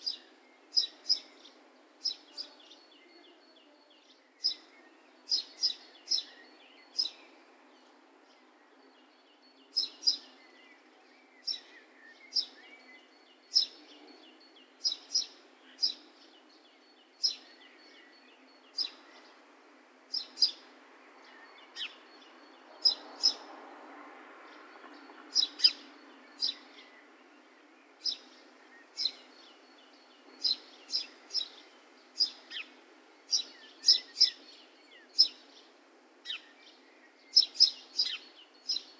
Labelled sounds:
House Sparrow (Passer domesticus)